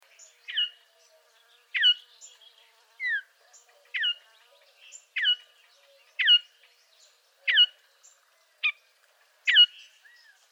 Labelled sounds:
Bullock's Oriole (Icterus bullockii)
- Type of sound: call
- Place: Portal, Arizona, United States
- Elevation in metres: 1400
- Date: 2020-06-14 06:10